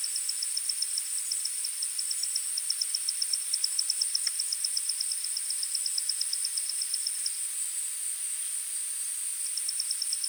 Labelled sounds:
Standard-winged Nightjar (Caprimulgus longipennis)
- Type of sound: call